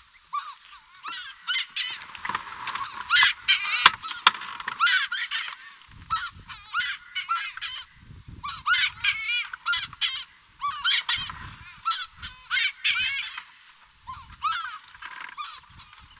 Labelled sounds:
Giant Wood Rail (Aramides ypecaha)
- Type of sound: song